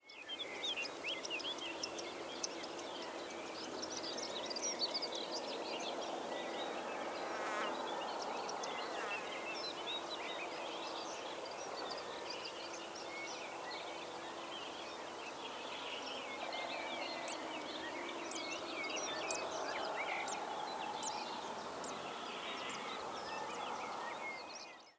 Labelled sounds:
Zitting Cisticola (Cisticola juncidis)
- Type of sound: call, song
- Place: Mélagues, Aveyron, Occitanie, France
- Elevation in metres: 850
- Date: 2017-04-07 10:05